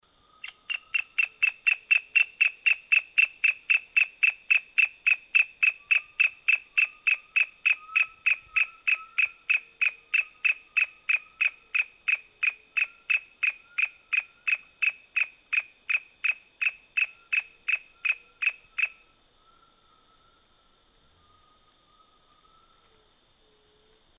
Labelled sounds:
Russet-crowned Crake (Rufirallus viridis)
- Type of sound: song
- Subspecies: viridis
- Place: Pousada Piuval, Transpantaneira km 12, MT, Brazil
- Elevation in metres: 130
- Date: 2008-09-15 17:45
- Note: Song given in response to playback of more typical trill vocalization. This vocalization is most like that featured on XC 2418 and is the only vocalization I have heard this individual bird give